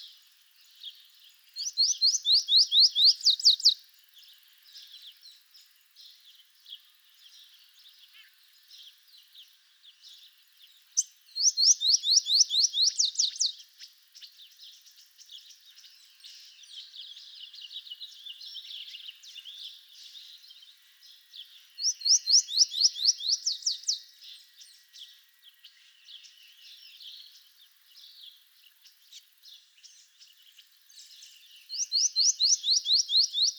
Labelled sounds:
Cinnamon-rumped Seedeater (Sporophila torqueola)